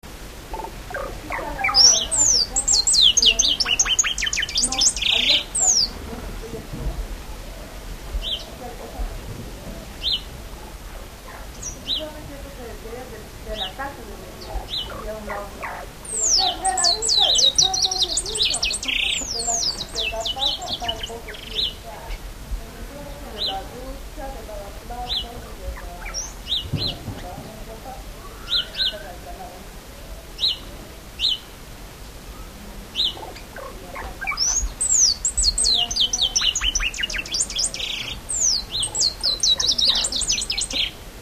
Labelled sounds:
Shiny Cowbird (Molothrus bonariensis)
- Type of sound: song
- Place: Mataral, Santa Cruz, Bolivia
- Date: 1999-07-08
- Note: A male singing from a concealed perch in a Prosopis tree. Midday